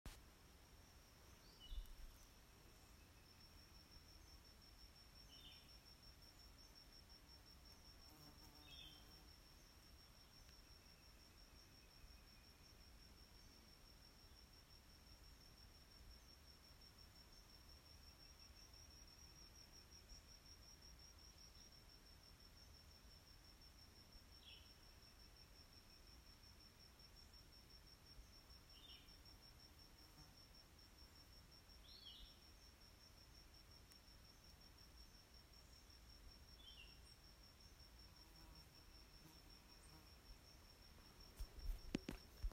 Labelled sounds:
Chestnut-bellied Thrush (Turdus fulviventris)
- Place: Los Encuentros, Yantzaza, Provincia de Zamora Chinchipe, Ecuador
- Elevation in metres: 1550
- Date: 2021-02-16 07:00